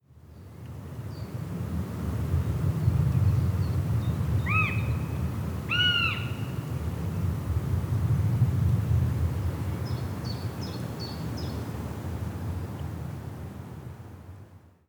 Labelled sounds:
Northern Goshawk (Accipiter gentilis)
- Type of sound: call, wailing call
- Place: Naturpark Stromberg-Heuchelberg, Baden-Württemberg, Germany
- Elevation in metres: 400
- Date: 2020-04-05 17:25
- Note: Unattended recording from frequently used forest track in mixed forest. High-pass filter 75 Hz 48 dB, Volume +10 dB. Equipment: Sony PCM-D100. Extract of XC593858. Not exact location due to conservation